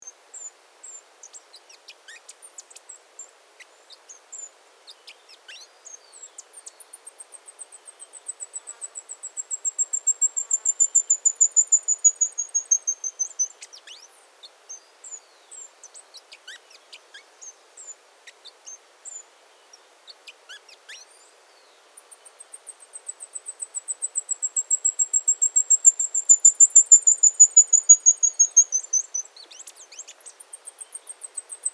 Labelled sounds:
Indigo Flowerpiercer (Diglossa indigotica)
- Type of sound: song
- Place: Road to San Jose del Palmar, Serrania de las Paraguas, Choco, Colombia
- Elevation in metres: 1800
- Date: 2008-07-31 12:10
- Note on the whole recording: quiet fast warbling leading into the normal song; louder songs at end of cut